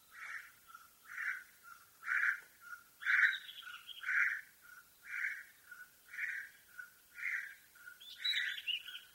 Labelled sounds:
Crimson-headed Partridge (Haematortyx sanguiniceps)
- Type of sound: call, song
- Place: Mount Kinabalu, Bukit Ular trail, Sabah, Borneo, Malaysia
- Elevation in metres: 1900
- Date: 2015-04-09 09:00